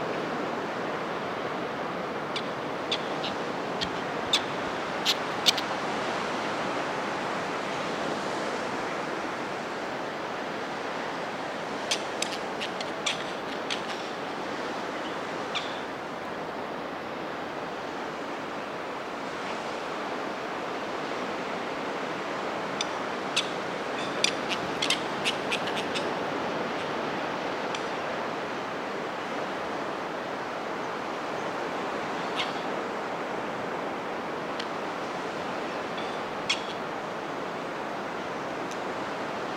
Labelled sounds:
White-tailed Tropicbird (Phaethon lepturus)
- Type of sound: flight call